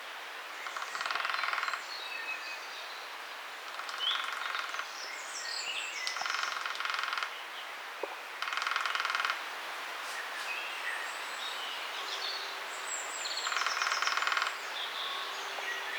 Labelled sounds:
Lesser Spotted Woodpecker (Dryobates minor)
- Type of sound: drumming
- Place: Carneville, Manche, Normandie, France
- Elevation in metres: 50
- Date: 2020-04-22 19:00